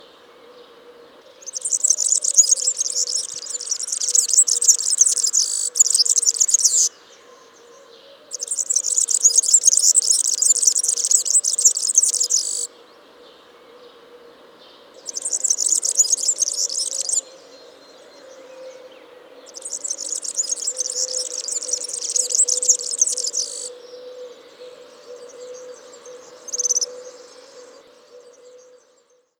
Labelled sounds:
European Serin (Serinus serinus)
- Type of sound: song
- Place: Sant'Ambrogio di Valpolicella, Verona, Veneto, Italy
- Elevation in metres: 150
- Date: 2013-04-14 07:00